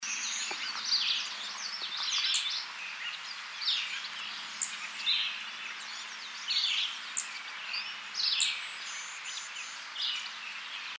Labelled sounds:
Blue-winged Warbler (Vermivora cyanoptera)
- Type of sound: call
- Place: S of Old Mine Rd X Millbrook Rd, Delaware Water Gap area, Warren Co., NJ, United States
- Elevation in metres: 130
- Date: 2012-05-13 11:50
- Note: Possibly response to playback from a bird with V. cyanoptera plumage perched about 4-5m up at edge of power line cut